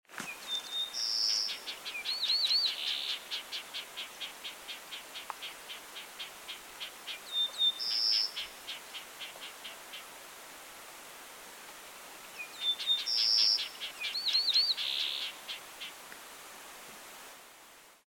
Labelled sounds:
Grass Wren (Cistothorus platensis)
- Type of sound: call, song
- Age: adult
- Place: Finca Cortaderal, Santa Rosa de Cabal, Risaralda, Colombia
- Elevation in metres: 3100
- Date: 2023-07-16 09:00